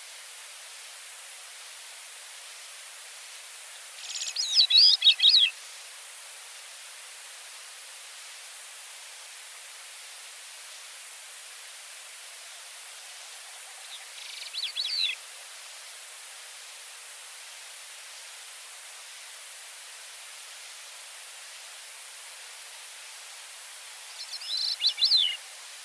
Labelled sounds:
Grey-cheeked Thrush (Catharus minimus)
- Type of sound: song